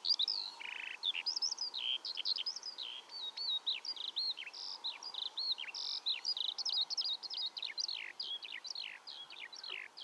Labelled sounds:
Eurasian Skylark (Alauda arvensis)
- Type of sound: song